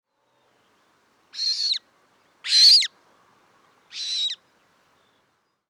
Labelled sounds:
Montagu's Harrier (Circus pygargus)
- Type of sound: call
- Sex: female
- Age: adult
- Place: Öland, Sweden
- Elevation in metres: 30
- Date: 2019-05-23 10:16